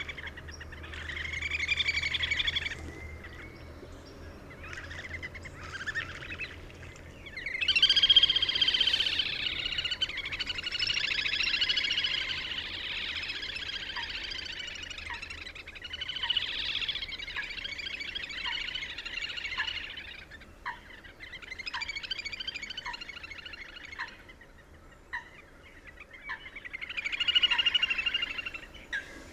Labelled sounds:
Little Grebe (Tachybaptus ruficollis)
- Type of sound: song